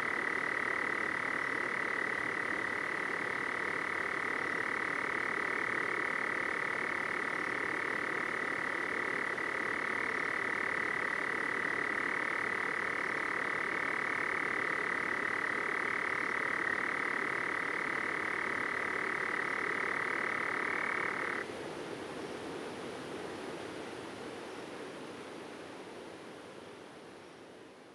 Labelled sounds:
Long-tailed Nightjar (Caprimulgus climacurus)
- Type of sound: song